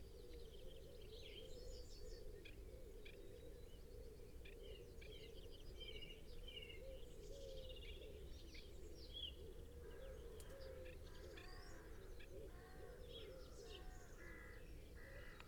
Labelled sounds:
Common Whitethroat (Curruca communis)
- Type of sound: song